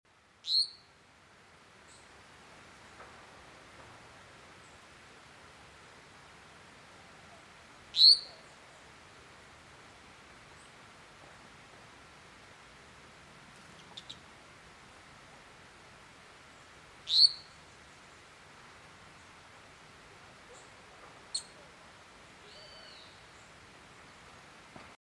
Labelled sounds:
Yellow-olive Flatbill (Tolmomyias sulphurescens)
- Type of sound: song
- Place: Atibaia, São Paulo, Brazil
- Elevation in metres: 800
- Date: 2012-07-24 10:00